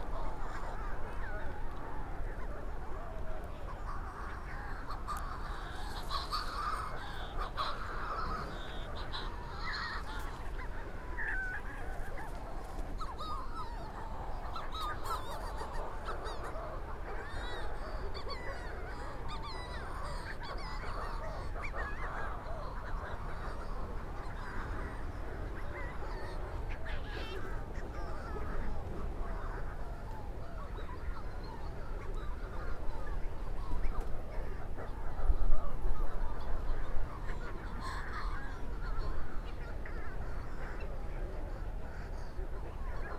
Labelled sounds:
Manx Shearwater (Puffinus puffinus)